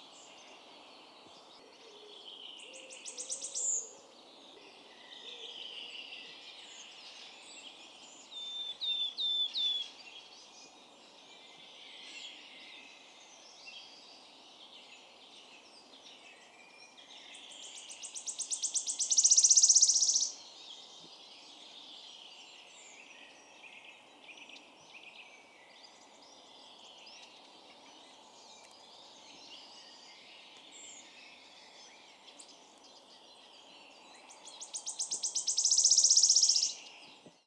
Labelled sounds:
Wood Warbler (Phylloscopus sibilatrix)